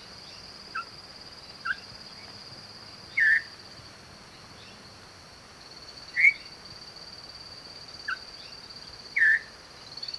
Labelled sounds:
Black-striped Sparrow (Arremonops conirostris)
- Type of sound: song